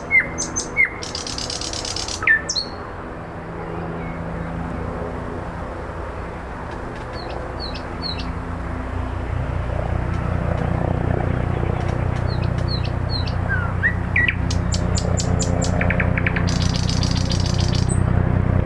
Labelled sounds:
Thrush Nightingale (Luscinia luscinia)
- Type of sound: song